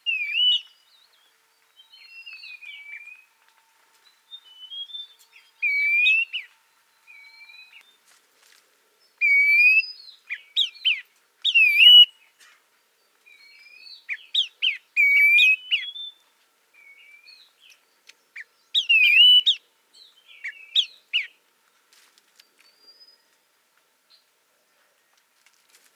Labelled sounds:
Streaked Wren-Babbler (Gypsophila brevicaudata)
- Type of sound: song